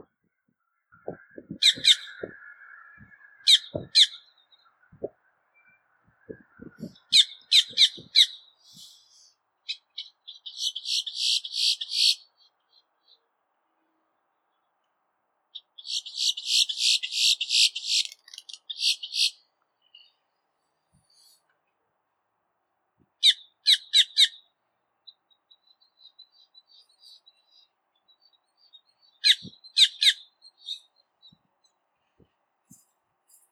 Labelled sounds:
Boat-tailed Grackle (Quiscalus major)
- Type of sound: song